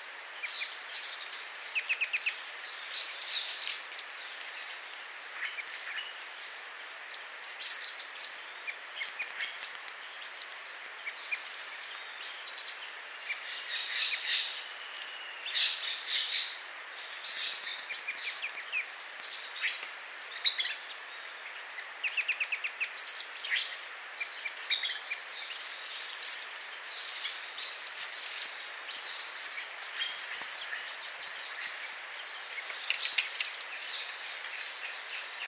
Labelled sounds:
Sao Paulo Tyrannulet (Phylloscartes paulista)